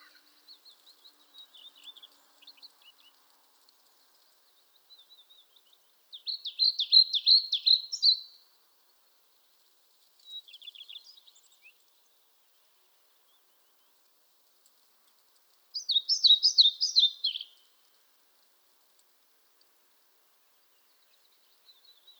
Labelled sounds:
European Pied Flycatcher (Ficedula hypoleuca)
- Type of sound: song